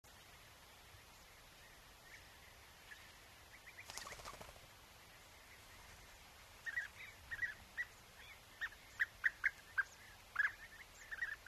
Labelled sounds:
European Bee-eater (Merops apiaster)
- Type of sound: call, flight call
- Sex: female, male
- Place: espartinas, sevilla, andalucía, Spain
- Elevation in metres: 140
- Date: 2017-05-14
- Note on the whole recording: Parte 4 de 12. Colonia de abejarucos en un talud arenoso al pie de una alambrada la cual utilizan las aves para procesar las abejas que capturan y extraer el aguijón. En el momento de la grabación las aves estaban pleno proceso de cortejo